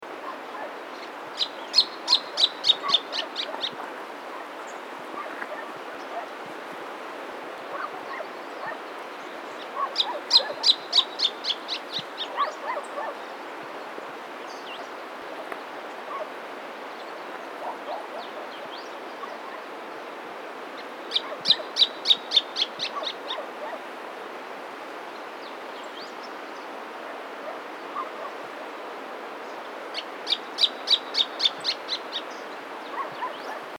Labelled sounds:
'Mantaro Thornbird' (Phacellodomus tax)
- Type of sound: song
- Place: Concepcion, Junín, Peru
- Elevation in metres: 2500
- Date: 2013-10-05 10:53
- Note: Nice! First cut. Highpass 250Hz, volume up